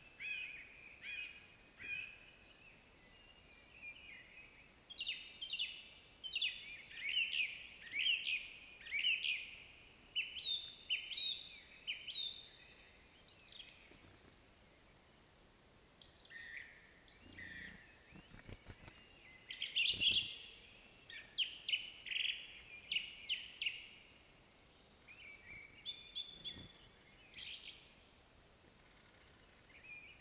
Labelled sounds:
Goldcrest (Regulus regulus)
- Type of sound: call